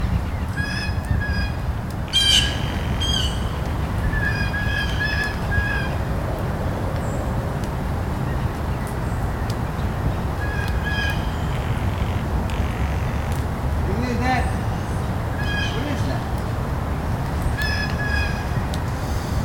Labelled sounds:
Blue Jay (Cyanocitta cristata)
- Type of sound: Jeer, Rattle, call
- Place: Lenape Park (near Cranford), Union County, New Jersey, United States
- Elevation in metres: 20
- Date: 2019-12-14 07:00